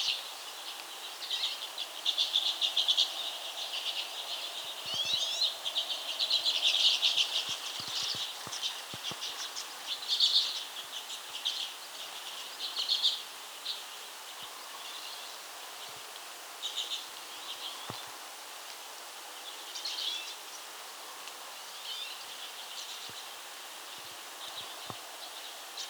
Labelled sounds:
Common Redpoll (Acanthis flammea)